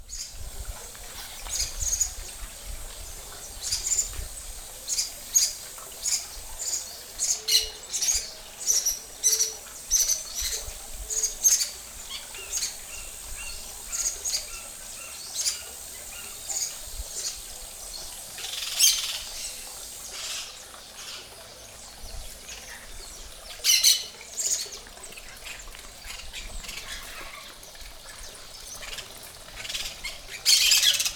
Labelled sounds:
Yellow-chevroned Parakeet (Brotogeris chiriri)
- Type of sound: call, duet, song
- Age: adult, nestling
- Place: Reserva do Setor Sítio de Recreio Caraíbas-Goiânia, Goiás, Brazil
- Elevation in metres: 750
- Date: 2022-10-19 10:19
- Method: in the hand